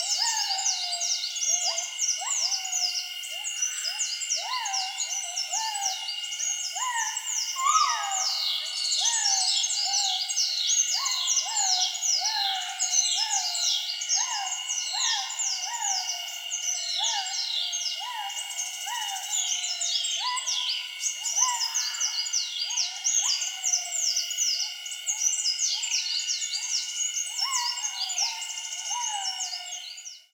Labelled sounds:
Ruby-cheeked Sunbird (Chalcoparia singalensis)
- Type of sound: song